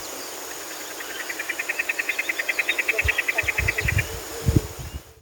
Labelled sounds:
South American Snipe (Gallinago paraguaiae)
- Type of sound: song
- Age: adult
- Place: Resende, Rio de Janeiro, Brazil
- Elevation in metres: 650
- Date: 2024-03-08 10:30